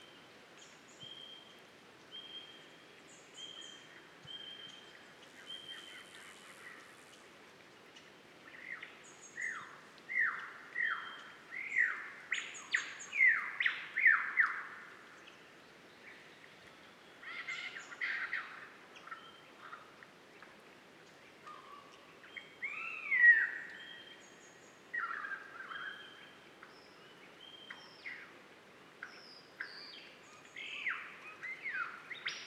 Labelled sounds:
Superb Lyrebird (Menura novaehollandiae)
- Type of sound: song